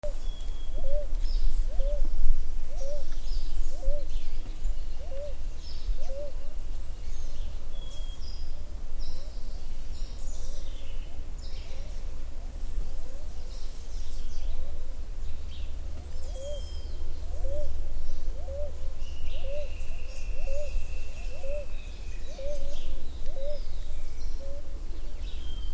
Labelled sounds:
Ecuadorian Ground Dove (Columbina buckleyi)
- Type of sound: song
- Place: Rio Palenque, Patricia Pilar, Pichincha, Ecuador
- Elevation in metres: 250
- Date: 2007-11-18 12:30
- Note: singing from low perch in open